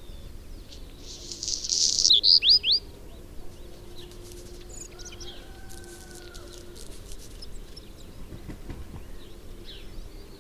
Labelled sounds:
Black Redstart (Phoenicurus ochruros)